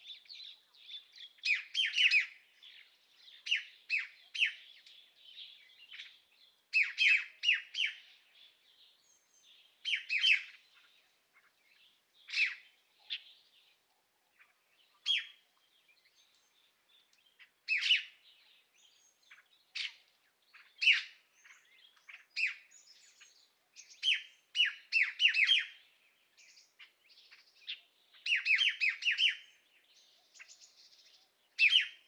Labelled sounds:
Masked Laughingthrush (Pterorhinus perspicillatus)